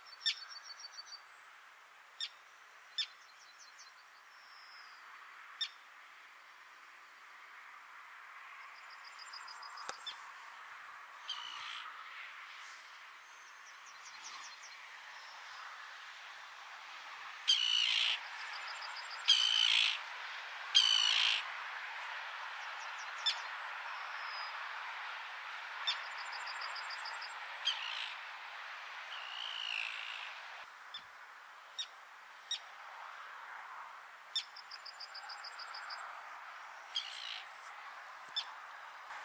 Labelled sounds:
Common Tern (Sterna hirundo)